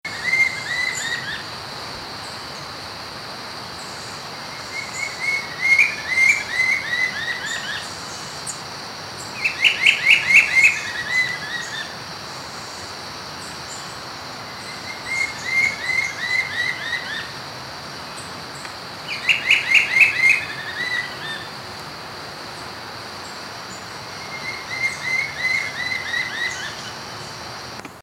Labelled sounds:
Brown-billed Scythebill (Campylorhamphus pusillus)
- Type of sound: song?
- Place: Ibague, Tolima, Colombia
- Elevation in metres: 2200
- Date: 2007-05-21
- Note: two types of phrase here AABABA. just north of town